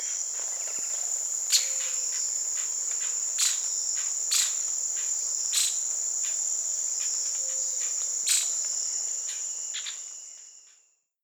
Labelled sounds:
White-browed Antbird (Myrmoborus leucophrys)
- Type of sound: call
- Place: Reserva Natural Palmarí, Rio Javarí, AM, Brazil
- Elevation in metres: 80
- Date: 2018-09-17 09:00